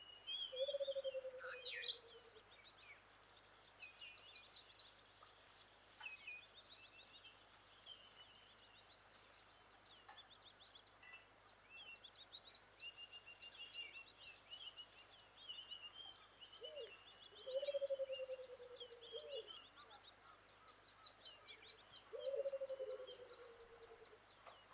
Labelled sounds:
White-browed Coucal (Centropus superciliosus)
- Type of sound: song
- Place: Galdessa Camp, Tsavo, Taita-Taveta County, Kenya
- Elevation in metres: 340
- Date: 2015-10-23 19:00